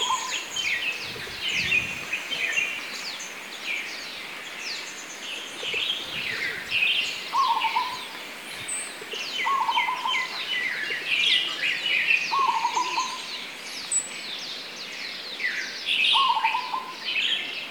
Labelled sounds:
Zebra Dove (Geopelia striata)